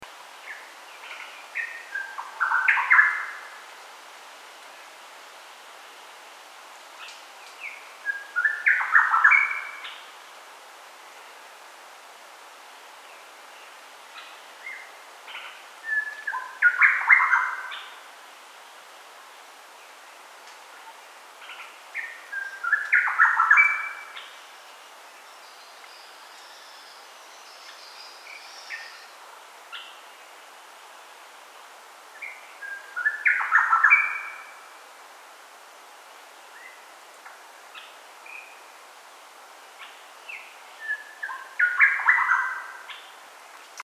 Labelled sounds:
Eastern Nicator (Nicator gularis)
- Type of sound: song
- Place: Uswun Unga Scarp Fores Nat Forest Reserve, above Uluti, Udzungwa Mts., Tanzania
- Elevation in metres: 1600
- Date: 2017-10-03 16:43